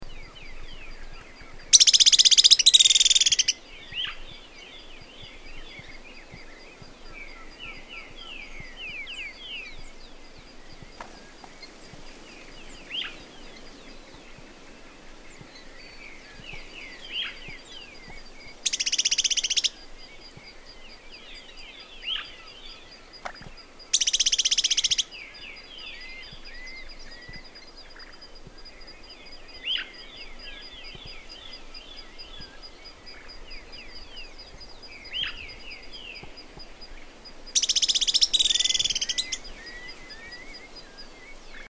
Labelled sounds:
Mottle-cheeked Tyrannulet (Phylloscartes ventralis)
- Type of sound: song
- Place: Caraça Sanctuary Private Reserve, Catas Altas, Minas Gerais, Brazil
- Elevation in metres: 1300
- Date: 2016-10-12 06:30